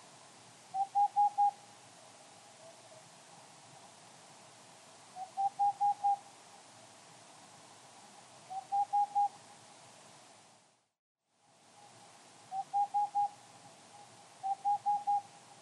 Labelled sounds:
Boreal Owl (Aegolius funereus)
- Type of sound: song